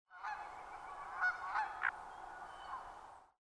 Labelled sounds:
Bufflehead (Bucephala albeola)
- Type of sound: call
- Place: Valley Forge National Historic Park (near Phoenixville), Montgomery, Pennsylvania, United States
- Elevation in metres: 20
- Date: 2014-03-01 08:00